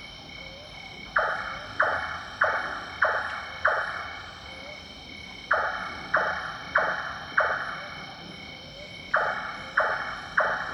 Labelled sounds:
Large-tailed Nightjar (Caprimulgus macrurus)
- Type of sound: song